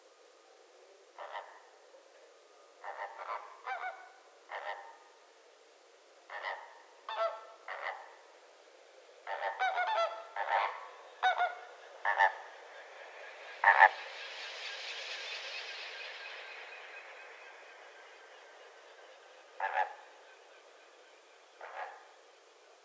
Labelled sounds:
Greater Flamingo (Phoenicopterus roseus)
- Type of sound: nocturnal flight call
- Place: Osona (near Prats de Lluçanès), Barcelona, Catalunya, Spain
- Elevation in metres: 700
- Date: 2021-04-04 23:42